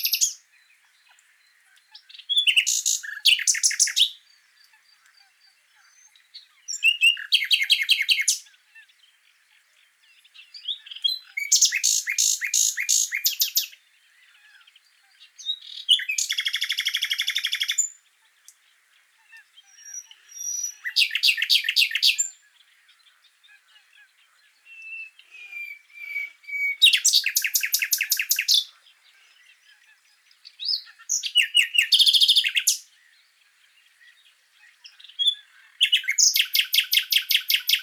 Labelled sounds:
Common Nightingale (Luscinia megarhynchos)
- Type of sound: song